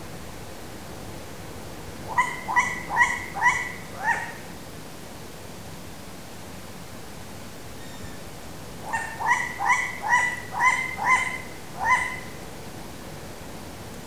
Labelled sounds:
Long-eared Owl (Asio otus)
- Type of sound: call